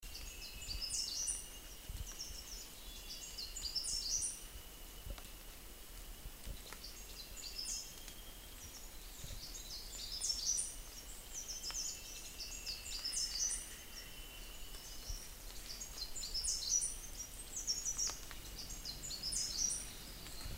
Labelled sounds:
White-lored Warbler (Myiothlypis conspicillata)
- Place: RNA El Dorado, Sierra de Santa Marta, Magdalena, Colombia
- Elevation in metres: 2020
- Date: 2011-03-10 6:40